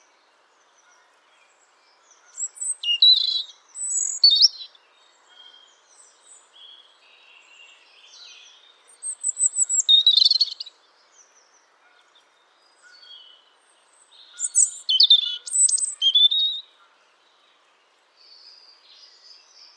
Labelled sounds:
European Robin (Erithacus rubecula)
- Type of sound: song